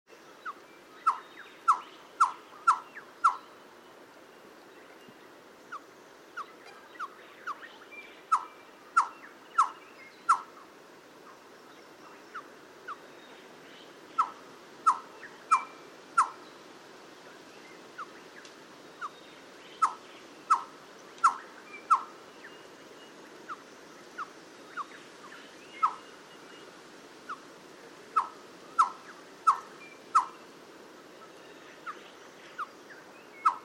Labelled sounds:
Yellow-throated Honeyeater (Nesoptilotis flavicollis)
- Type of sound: call, song
- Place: Derwent Bridge, Walls of Jerusalem NP Tas, Australia
- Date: 2012-01-05 06:23